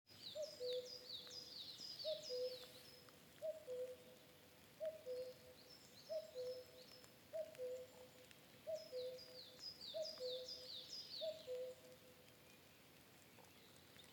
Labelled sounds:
Common Cuckoo (Cuculus canorus)
- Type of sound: song
- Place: Longobucco, Province of Cosenza, Calabria, Italy
- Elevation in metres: 1500
- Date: 2023-06-05 15:21